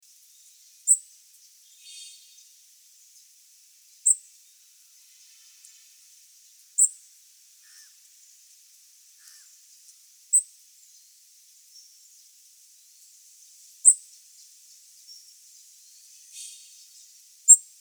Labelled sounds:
Pied Thrush (Geokichla wardii)
- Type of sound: call
- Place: Victoria Park, Nuwara Eliya, Central Province, Sri Lanka
- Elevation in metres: 1900
- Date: 2014-12-18